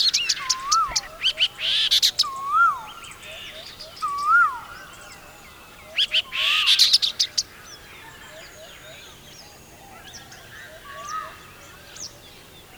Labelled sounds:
Chestnut-capped Babbler (Timalia pileata)
- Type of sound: subsong